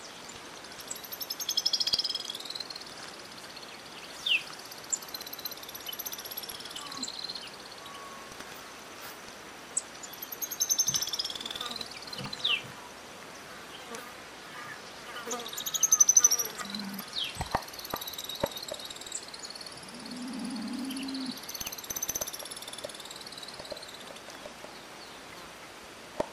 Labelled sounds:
Stripe-crowned Spinetail (Cranioleuca pyrrhophia)
- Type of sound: song
- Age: adult
- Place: Parque Estadual do Esphinillo Barra do Quaraí, Brazil
- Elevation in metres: 70
- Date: 2021-11-03 16:54